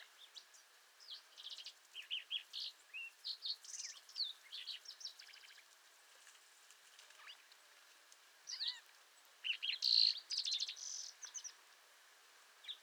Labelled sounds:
Green-tailed Towhee (Pipilo chlorurus)